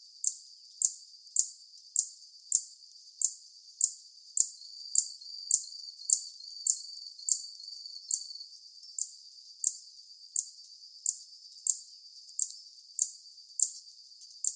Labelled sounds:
Dusky Bush Tanager (Chlorospingus semifuscus)
- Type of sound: song